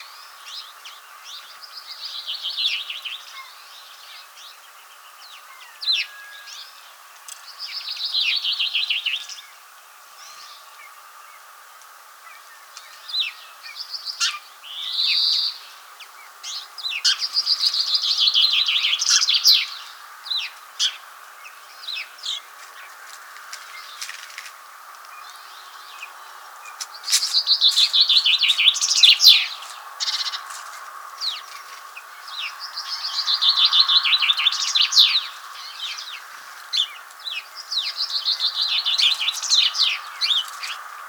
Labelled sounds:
Common Chaffinch (Fringilla coelebs)
- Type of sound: song
- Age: adult
- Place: Straumsbukta SNI, Norway
- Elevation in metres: 10
- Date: 2021-04-25 06:00